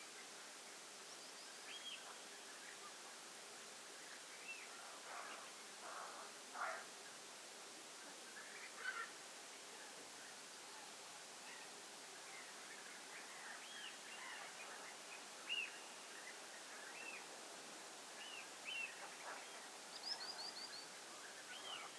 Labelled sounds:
Common Sandpiper (Actitis hypoleucos)
- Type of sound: call, nocturnal flight call
- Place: Knott End-on-Sea, Fylde, Lancashire, England, United Kingdom
- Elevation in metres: 0
- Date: 2015-10-13